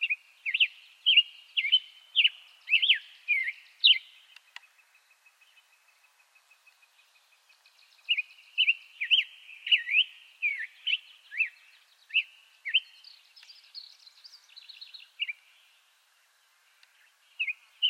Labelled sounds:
Hepatic Tanager (Piranga hepatica)
- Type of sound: song